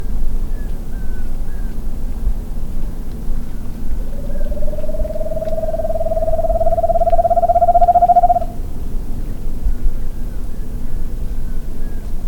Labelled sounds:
Undulated Antpitta (Grallaria squamigera)
- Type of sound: call
- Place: Manantial track, Cerro Blanco Reserve, 8km WSW Otavalo, Imbabura Province, Ecuador
- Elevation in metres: 3200
- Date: 2016-12-14 07:00